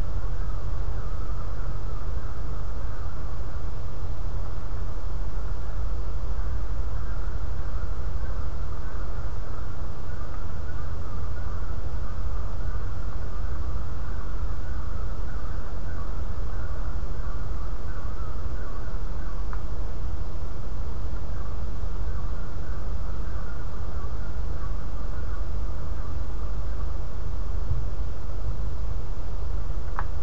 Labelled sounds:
Black Tinamou (Tinamus osgoodi)
- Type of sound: song